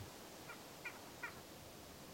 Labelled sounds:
Spanish Imperial Eagle (Aquila adalberti)
- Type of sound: flight call
- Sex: male
- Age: adult
- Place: São João dos Caldeireiros (near Mértola), Mértola, Beja District, Portugal
- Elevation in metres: 110
- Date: 2022-02-17 15:30